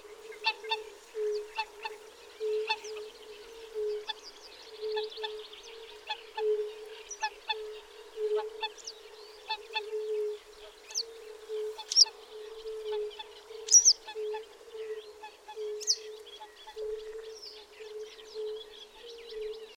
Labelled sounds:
Whooper Swan (Cygnus cygnus)
- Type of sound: flight call